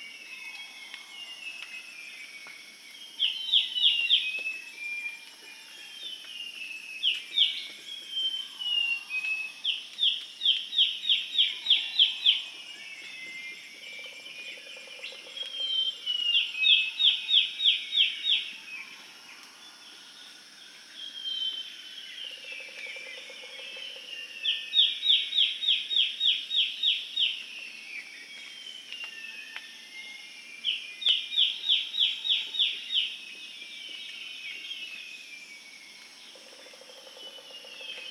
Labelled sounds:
Moustached Babbler (Malacopteron magnirostre)